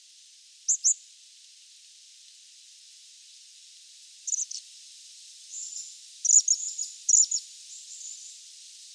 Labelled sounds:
Vernal Hanging Parrot (Loriculus vernalis)
- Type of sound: call
- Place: Kaeng Krachan National Park, Ban Krang, KM 15-18, Phetchaburi, Thailand
- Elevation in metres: 320
- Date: 2015-02-01 09:30